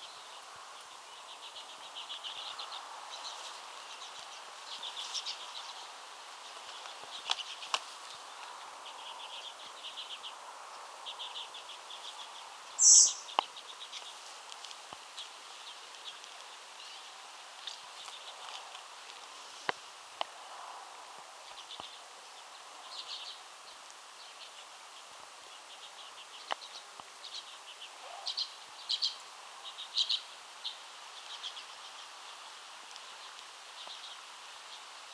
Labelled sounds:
Common Redpoll (Acanthis flammea)